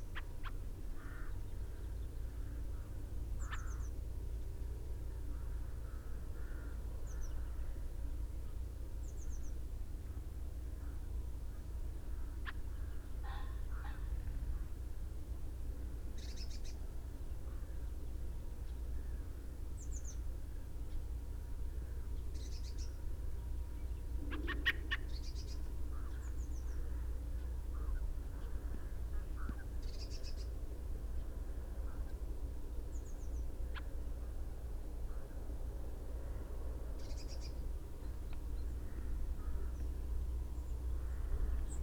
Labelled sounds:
Fieldfare (Turdus pilaris)